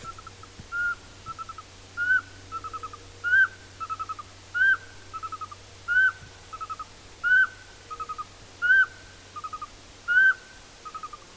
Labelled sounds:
Eurasian Pygmy Owl (Glaucidium passerinum)
- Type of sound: song
- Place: Arrondissement de Grenoble (near Chichilianne), Isere, Auvergne-Rhône-Alpes, France
- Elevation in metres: 1600
- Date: 2023-10-01 10:30
- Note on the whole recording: answer after whistling its song